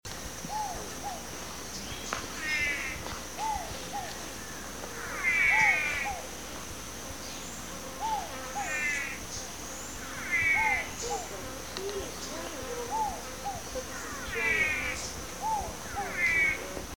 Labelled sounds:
Long-tailed Manakin (Chiroxiphia linearis)
- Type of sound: call
- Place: Parque Nacional Lomas Barbudal, Guanacaste, Costa Rica
- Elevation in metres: 125
- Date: 1993-12-03